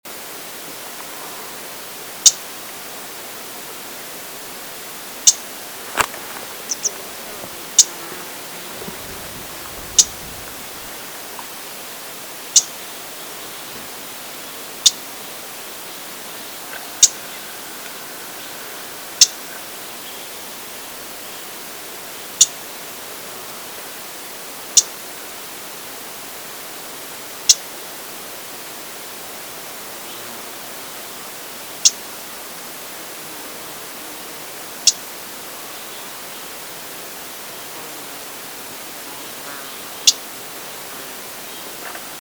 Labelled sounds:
Mourning Warbler (Geothlypis philadelphia)
- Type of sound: alarm call, call
- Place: Vale do Farol, Vila do Corvo, Açores, Portugal
- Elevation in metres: 380
- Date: 2023-09-28 11:02